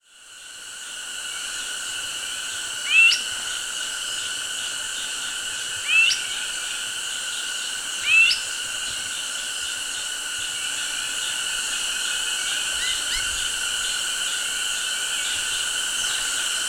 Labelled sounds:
Olive Bulbul (Iole viridescens)
- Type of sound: song
- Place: KM90 Blind Area, Mae Wong NP, Thailand
- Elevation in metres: 1270
- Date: 2014-03-19 13:30
- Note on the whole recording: Response to my Collared Owlet call. Appearance in imperfect light was more consistent with Olive Bulbul, as eye appeared dark. Originally entered in XC as Grey-eyed Bulbul, but vocalization shared with experts who confirmed Olive Bulbul